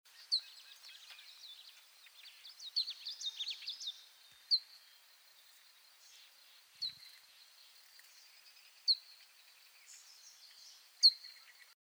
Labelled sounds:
Abert's Towhee (Melozone aberti)
- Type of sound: call
- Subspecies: aberti
- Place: San Pedro River National Conservation Area (San Pedro House), Cochise County, Arizona, United States
- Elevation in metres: 1200
- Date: 2011-08-19 17:36
- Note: [previously used subspecies 'vorhiesi' used by Phillips et al. not used by IOC now]